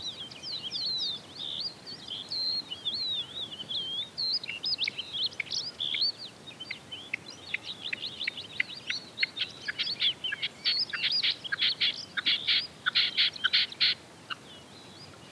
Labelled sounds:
Red-legged Partridge (Alectoris rufa)
- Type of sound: song